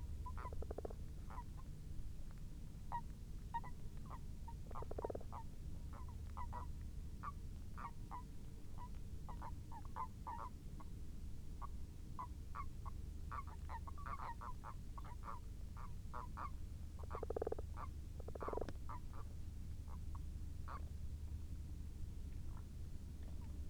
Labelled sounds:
Common Toad (Bufo bufo)
- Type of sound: advertisement call